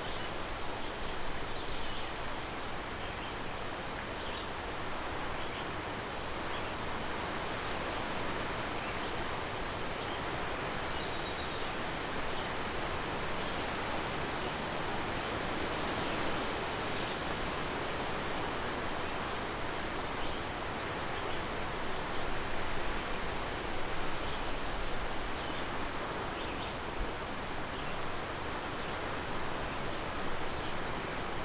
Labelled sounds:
American Redstart (Setophaga ruticilla)
- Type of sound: song